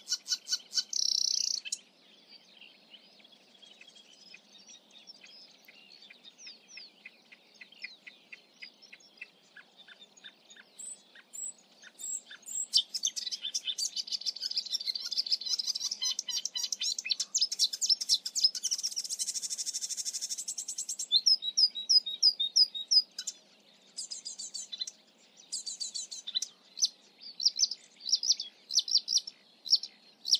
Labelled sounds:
Marsh Warbler (Acrocephalus palustris)
- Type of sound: song